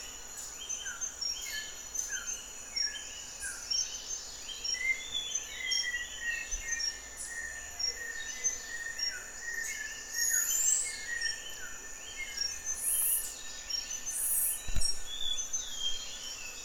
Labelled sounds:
Black-cheeked Ant Tanager (Habia atrimaxillaris)
- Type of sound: song
- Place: Bosque del Rio Tigre Lodge, Osa Peninsula, Costa Rica
- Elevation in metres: 80
- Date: 2020-03-06 06:00